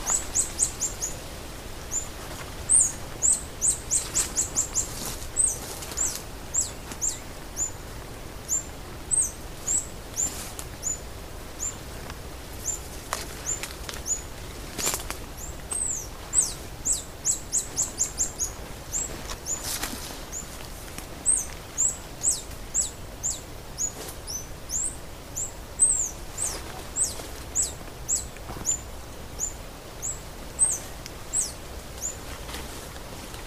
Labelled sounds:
Reddish Hermit (Phaethornis ruber)
- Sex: male
- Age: adult
- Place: Tibau do Sul, State of Rio Grande do Norte, Brazil
- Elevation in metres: 50
- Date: 2022-07-05 11:30